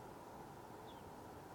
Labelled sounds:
Lapland Longspur (Calcarius lapponicus)
- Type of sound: nocturnal flight call
- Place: Viby, Aarhus Municipality, Central Denmark Region, Denmark
- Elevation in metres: 50
- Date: 2023-10-07 23:30
- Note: Just a house sparrow?